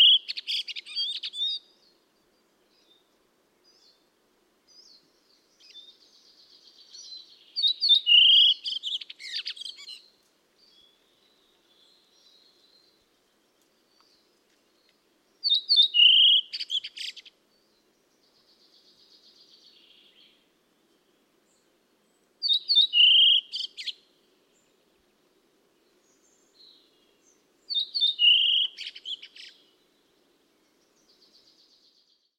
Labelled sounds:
Redwing (Turdus iliacus)
- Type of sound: song